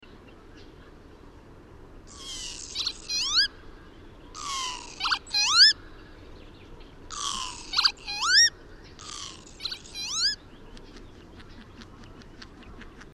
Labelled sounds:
Northern Lapwing (Vanellus vanellus)
- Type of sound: song
- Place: Sätuna, Västra Götaland County, Sweden
- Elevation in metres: 120
- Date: 2007-05-05 05:30